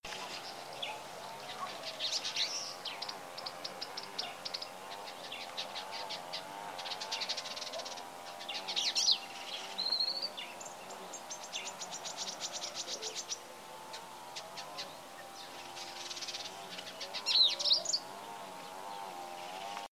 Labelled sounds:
Dusky Indigobird (Vidua funerea)
- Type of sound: song
- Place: Grahamstown (near Alicedale), Western District, Eastern Cape, South Africa
- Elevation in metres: 340
- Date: 2015-02-11 14:30
- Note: Bird singing from a tree in a suburban garden